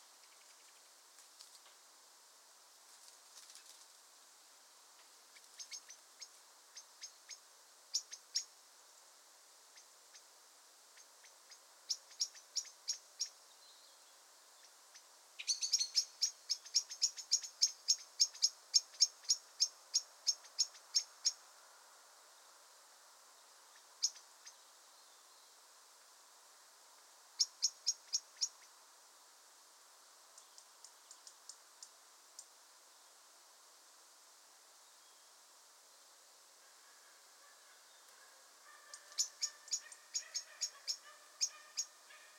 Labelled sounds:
Common Blackbird (Turdus merula)
- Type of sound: call